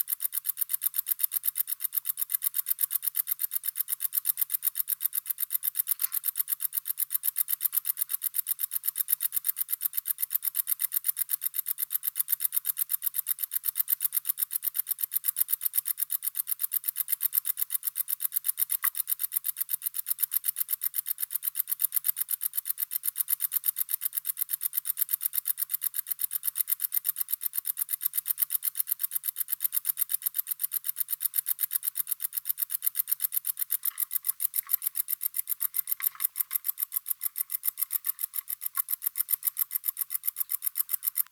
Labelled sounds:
Abruzzo Wart-biter (Decticus aprutianus)
- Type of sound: calling song